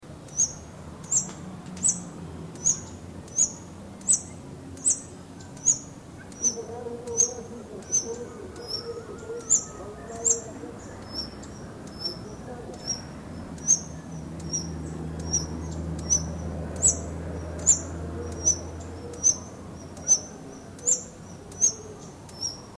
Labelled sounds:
Amethyst-throated Mountaingem (Lampornis amethystinus)
- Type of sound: song
- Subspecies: salvini
- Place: Huitepec Ecological Reserve, Chiapas, Mexico
- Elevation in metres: 2400
- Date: 2005-12-20 11:30